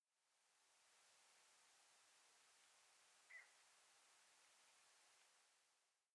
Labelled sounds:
Little Bittern (Ixobrychus minutus)
- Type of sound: nocturnal flight call
- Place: Waltenheim, Haut-Rhin, Grand Est, France
- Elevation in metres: 280
- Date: 2020-06-09 00:56
- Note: Recorded with Olympus LS-P4 and Primo EM-172 microphones Filters used : High-pass filter 1000 Hz -12dB, Fade in, Fade out